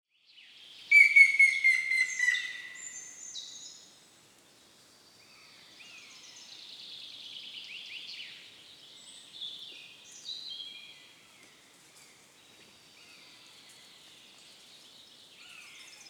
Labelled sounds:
Grey-headed Woodpecker (Picus canus)
- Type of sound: song
- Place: Il'nytsya, Irshavs'kyi district, Zakarpattia Oblast, Ukraine
- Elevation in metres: 750
- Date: 2023-05-04 17:05
- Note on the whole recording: High-pass filtered. r05+ stereo clippy em272